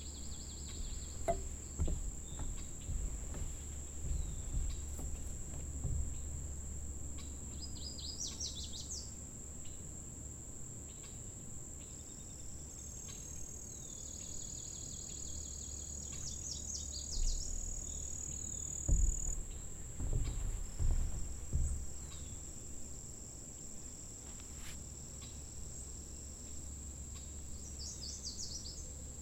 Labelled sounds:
American Yellow Warbler (Setophaga aestiva)
- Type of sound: song